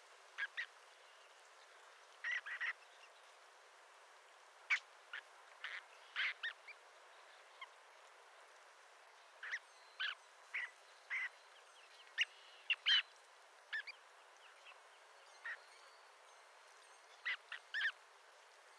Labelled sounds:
Dunlin (Calidris alpina)